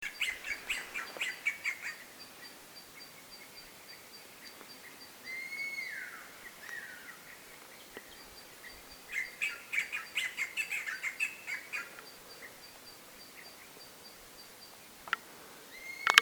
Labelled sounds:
Grand Comoro Bulbul (Hypsipetes parvirostris)
- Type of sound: song
- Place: above Mvouni, Grand Comoro, Comoros
- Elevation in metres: 1300
- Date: 2017-09-30 09:00